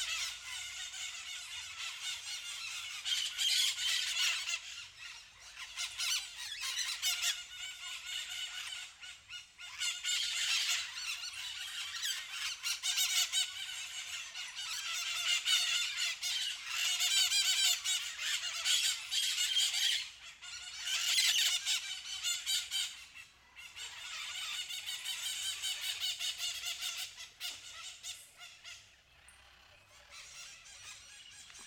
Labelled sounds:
Finsch's Parakeet (Psittacara finschi)
- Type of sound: call